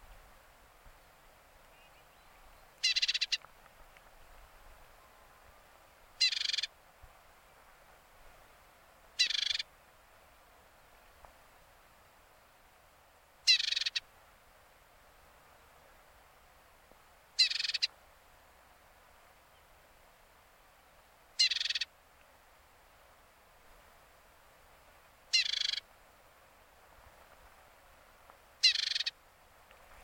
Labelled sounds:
Asian Desert Warbler (Curruca nana)